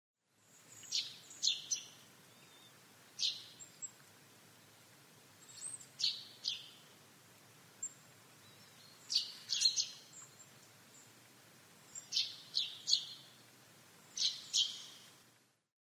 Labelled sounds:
Common Chaffinch (Fringilla coelebs)
- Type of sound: call
- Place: Siggesforasjön, Järlåsa, Uppland, Sweden
- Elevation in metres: 50
- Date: 2011-07-02 08:50
- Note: A family of chaffinches calling continuously. Here mostly the sparrow-like calls. Same birds as on XC83309